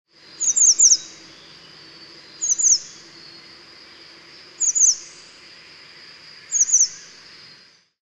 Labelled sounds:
Grey-chinned Minivet (Pericrocotus solaris)
- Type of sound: call
- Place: Area around Rafflesia Centre, Crocker Range, Sabah, Borneo, Malaysia
- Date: 2017-02-02 08:00